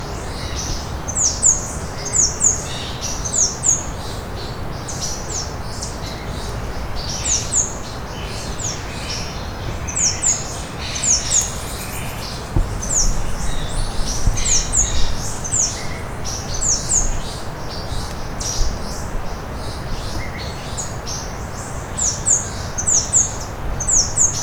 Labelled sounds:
Chestnut-vented Conebill (Conirostrum speciosum)
- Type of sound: song
- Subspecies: amazonum
- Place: Falls of the Madiera, Pando/Beni, BO, Bolivia
- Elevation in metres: 150
- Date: 2005-10-27 06:30
- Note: Habitat: Island. Weather: Hot, humid. Perch height: 10m. Distance to observer: 15m. Id-ed by: Voice+Sight. Sex of main vocalizer: ?. Number vocalizing: 1